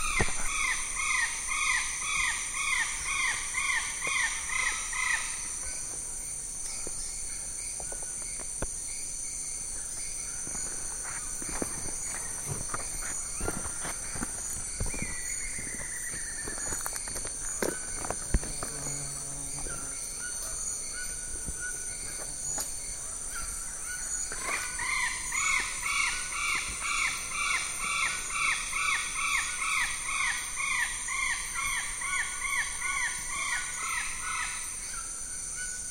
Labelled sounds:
Golden Parakeet (Guaruba guarouba)
- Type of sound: call
- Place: Goianésia do Pará, Para, Brazil
- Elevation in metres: 150
- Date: 2013-11-18 17:30
- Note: in primary forest, pre-roost gathering